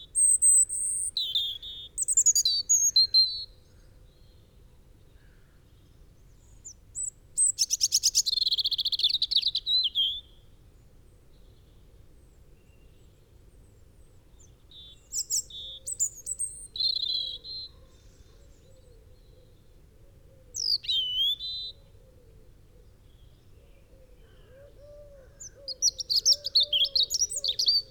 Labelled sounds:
European Robin (Erithacus rubecula)
- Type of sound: song